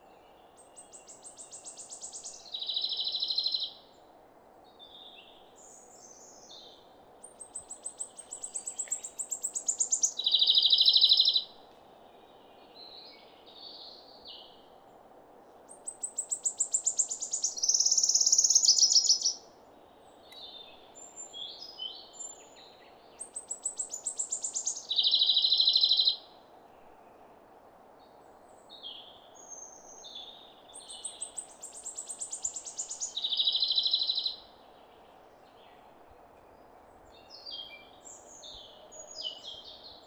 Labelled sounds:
Wood Warbler (Phylloscopus sibilatrix)
- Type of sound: song
- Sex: male
- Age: adult
- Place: Nienburg/Weser (near Wietzen), Detmold, Lower Saxony, Germany
- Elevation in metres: 90
- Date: 2023-06-19 08:00